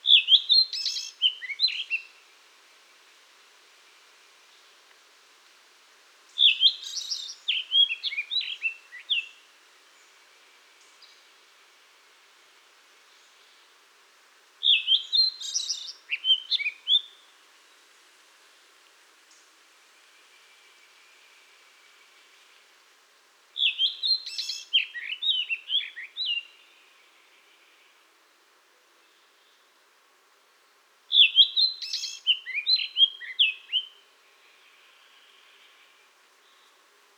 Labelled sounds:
Green-backed Flycatcher (Ficedula elisae)
- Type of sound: song